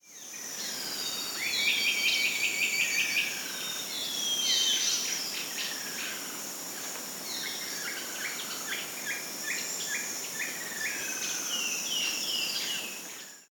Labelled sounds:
Cinereous Antshrike (Thamnomanes caesius)
- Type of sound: call
- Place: Cabo Frio camp -- Biological Dynamics of Forest Fragments Project, Brazil
- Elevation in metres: 160
- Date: 2018-07-15 08:01